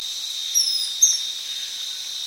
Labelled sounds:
Ruddy-tailed Flycatcher (Terenotriccus erythrurus)
- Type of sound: song
- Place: Roura, Montagne des Chevaux, French Guiana
- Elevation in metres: 110
- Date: 2019-03-16 12:00